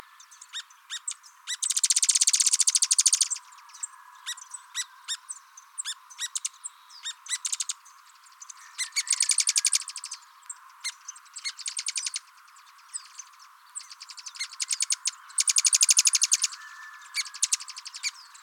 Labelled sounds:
Striped Sparrow (Oriturus superciliosus)
- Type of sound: song
- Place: El Salto, Durango, Mexico
- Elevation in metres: 2450
- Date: 2005-03-21 06:30
- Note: multiple close birds; some songs overlapping